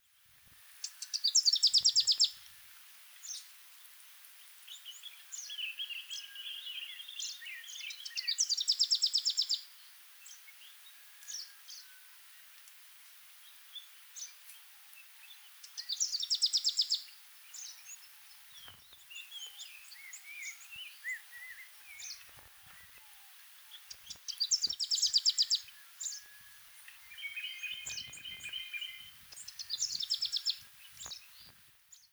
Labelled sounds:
Variable Sunbird (Cinnyris venustus)
- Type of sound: song
- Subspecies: venustus
- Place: Plateau de Dande, Dindefelo, Kédougou, Senegal
- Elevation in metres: 440
- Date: 2018-02-26 09:00